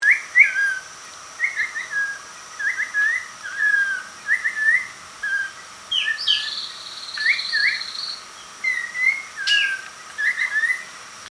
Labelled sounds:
Yellow-backed Oriole (Icterus chrysater)
- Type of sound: song
- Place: Quintana Roo, Mexico
- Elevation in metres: 10
- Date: 2012-12-29 09:00